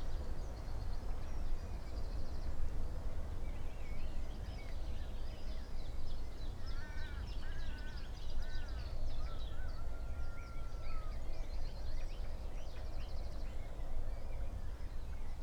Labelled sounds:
Common Chiffchaff (Phylloscopus collybita)